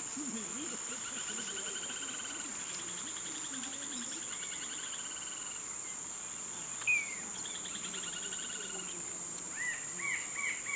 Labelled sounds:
Rufous-winged Antshrike (Thamnophilus torquatus)
- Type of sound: song